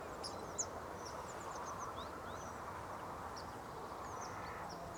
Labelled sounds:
Grey Wagtail (Motacilla cinerea)
- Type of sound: flight call
- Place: Wijk bij Duurstede, Wijk bij Duurstede, Utrecht, Netherlands
- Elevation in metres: 4
- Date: 2020-10-11 9:30
- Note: Flight calls given by a group of three during autumn migration. Olympus LS12 with 2 Primo EM172 mics